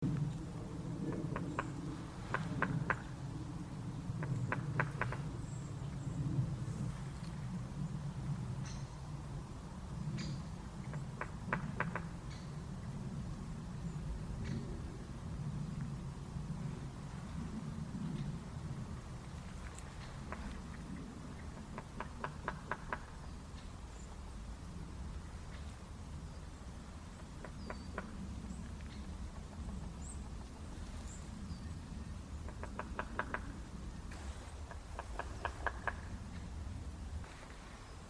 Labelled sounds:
Great Spotted Woodpecker (Dendrocopos major)
- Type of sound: alarm call, call, drumming, pecking
- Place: Königstuhl Heidelberg, Germany
- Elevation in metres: 550
- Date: 2018-12-30 11:13